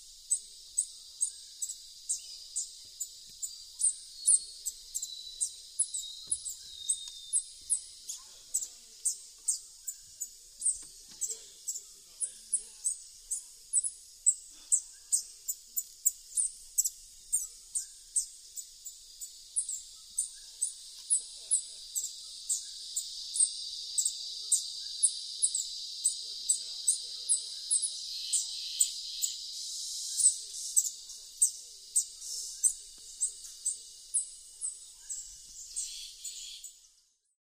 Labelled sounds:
Little Grey Flycatcher (Muscicapa epulata)